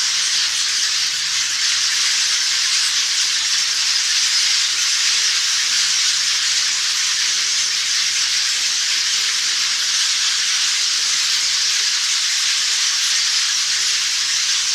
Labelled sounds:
Plume-toed Swiftlet (Collocalia affinis)